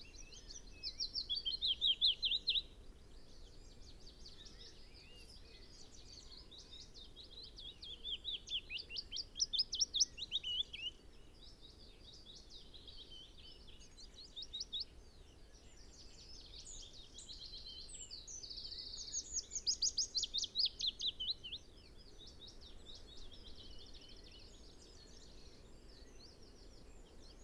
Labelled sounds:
Willow Warbler (Phylloscopus trochilus)
- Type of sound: song